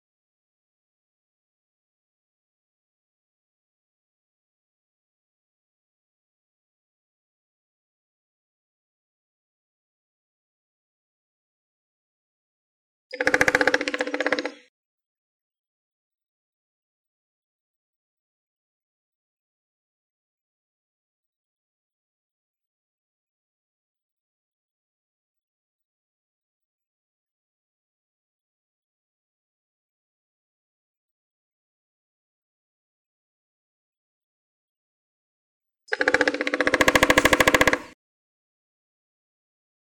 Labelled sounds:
Eurasian Three-toed Woodpecker (Picoides tridactylus)
- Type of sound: drumming